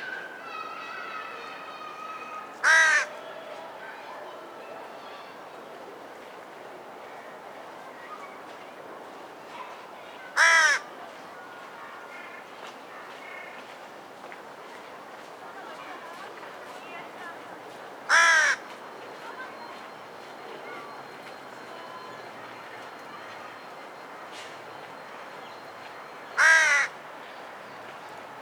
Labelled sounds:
Carrion Crow (Corvus corone)
- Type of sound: call